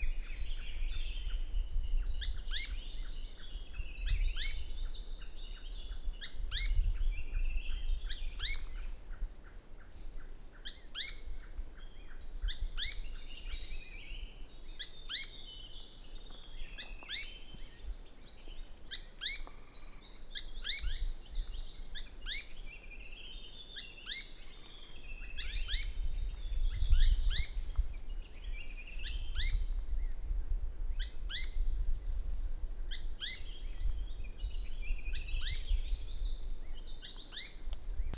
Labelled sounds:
Azara's Spinetail (Synallaxis azarae)